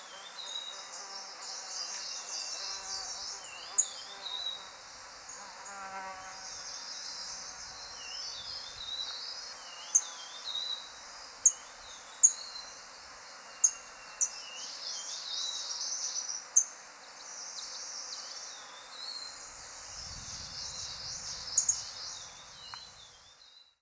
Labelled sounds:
Buff-barred Warbler (Phylloscopus pulcher)
- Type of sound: call